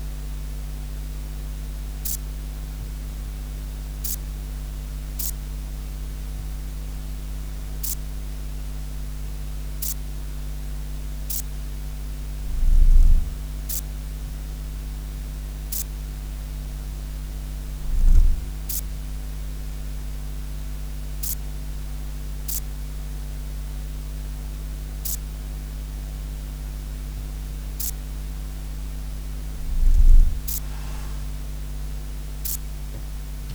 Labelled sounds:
Maquis Bush-cricket (Rhacocleis silvestrii)
- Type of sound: calling song